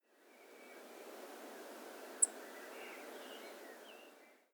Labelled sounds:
Song Thrush (Turdus philomelos)
- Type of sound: flight call, nocturnal flight call
- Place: Tychy Hetmańska (near Tychy), Tychy, śląskie, Poland
- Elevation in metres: 260
- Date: 2020-03-28 04:36